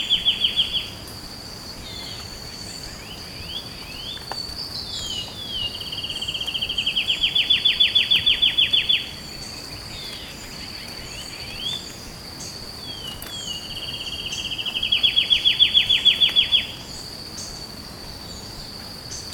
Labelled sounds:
Riverbank Warbler (Myiothlypis rivularis)
- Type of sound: song